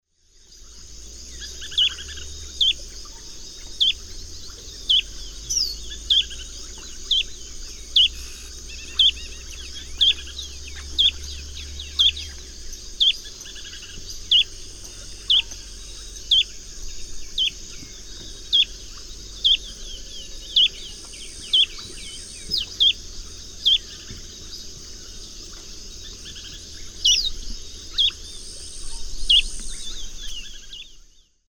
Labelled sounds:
Olive-chested Flycatcher (Myiophobus cryptoxanthus)
- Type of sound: dawn song
- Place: Napo: Río Hollín 17 road km NE Archidona, Ecuador
- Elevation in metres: 750